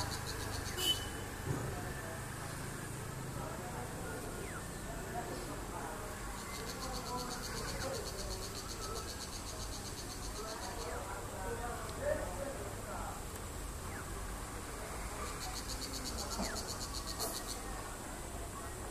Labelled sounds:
Brown Shrike (Lanius cristatus)
- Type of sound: call